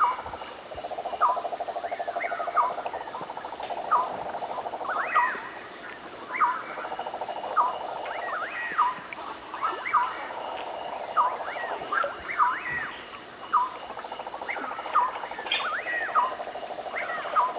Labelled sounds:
Band-tailed Nighthawk (Nyctiprogne leucopyga)